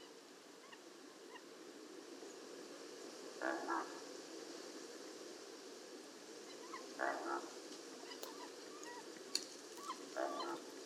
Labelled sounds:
Northern Raven (Corvus corax)
- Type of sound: call